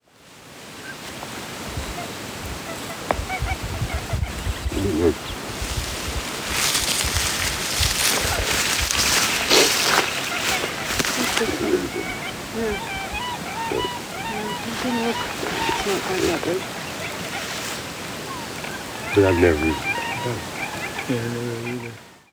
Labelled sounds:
Tundra Swan (Cygnus columbianus)
- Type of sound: call
- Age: adult
- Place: Safety Sound Bridge area, Nome Census Area, Alaska, United States
- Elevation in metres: 0
- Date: 2023-06-01 23:57
- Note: three birds foraging on grass